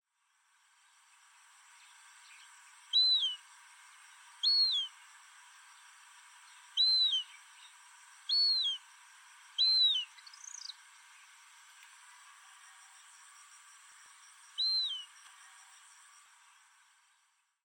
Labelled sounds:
Eastern Marsh Harrier (Circus spilonotus)
- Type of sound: call
- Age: juvenile
- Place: Pasir Puteh Paddyfields, Kelantan, Malaysia
- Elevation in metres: 10
- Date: 2023-01-01 07:30
- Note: it stand on the paddyfields dry grass and called